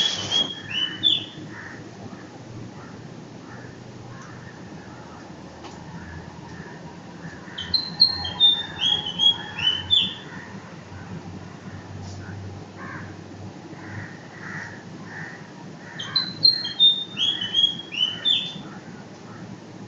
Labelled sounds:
White-spotted Fantail (Rhipidura albogularis)
- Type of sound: song